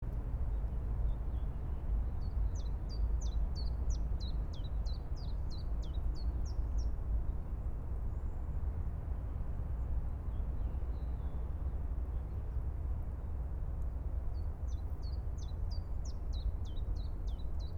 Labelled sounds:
Common Chiffchaff (Phylloscopus collybita)
- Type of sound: song
- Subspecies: abietinus
- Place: Cheboksary, Gorod Cheboksary, Chuvashia, Russian Federation
- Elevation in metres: 180
- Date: 2019-04-24 12:30